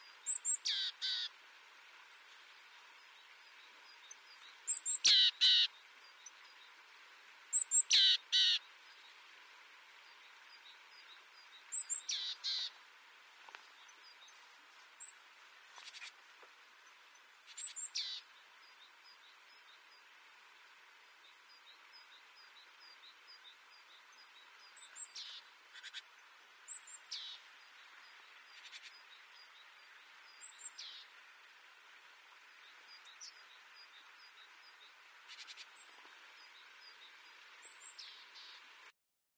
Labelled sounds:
Willow Tit (Poecile montanus)